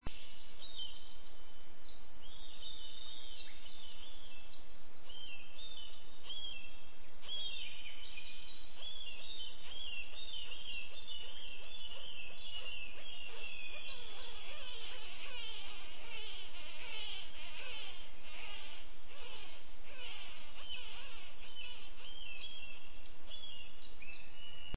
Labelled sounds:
Marbled Murrelet (Brachyramphus marmoratus)
- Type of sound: call
- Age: adult
- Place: Valley of the Giants - South Flat, Lincoln County, Oregon, United States
- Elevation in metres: 550
- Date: 2022-07-04 05:16
- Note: MAMU keer and groan calls. Recorded with a Song Meter 4